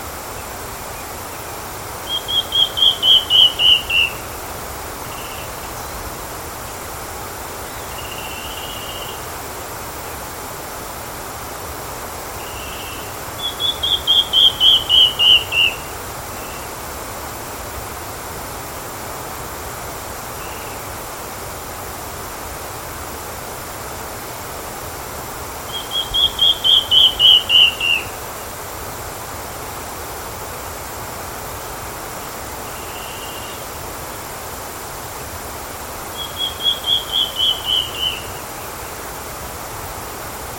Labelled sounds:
Black-faced Antbird (Myrmoborus myotherinus)
- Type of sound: song
- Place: La Macarena, Meta, Colombia
- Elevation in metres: 244
- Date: 2021-09-02 09:54